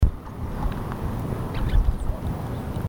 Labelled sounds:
Chestnut-collared Longspur (Calcarius ornatus)
- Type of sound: flight call
- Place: Griffith Park (near Los Angeles), Los Angeles County, California, United States
- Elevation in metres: 300
- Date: 2022-10-08 09:00